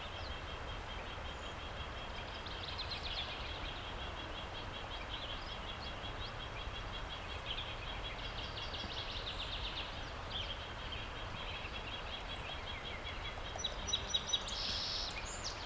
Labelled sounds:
Red-breasted Nuthatch (Sitta canadensis)
- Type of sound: call